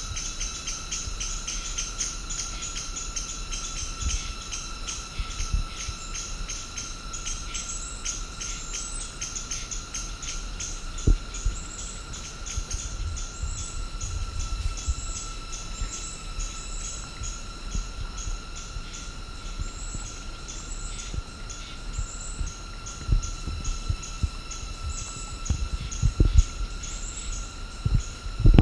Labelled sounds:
White-eared Sibia (Heterophasia auricularis)